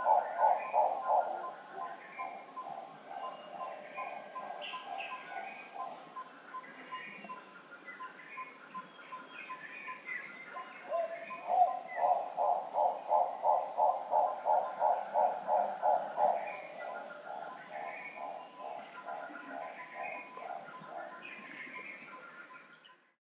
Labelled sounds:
Black-billed Turaco (Tauraco schuettii)
- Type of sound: song